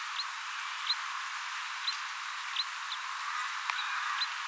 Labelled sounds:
Red Crossbill (Loxia curvirostra)
- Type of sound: call
- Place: Baikal Ringing Station, Tankhoy, Irkutsk, Russian Federation
- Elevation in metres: 440
- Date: 2018-05-24 06:10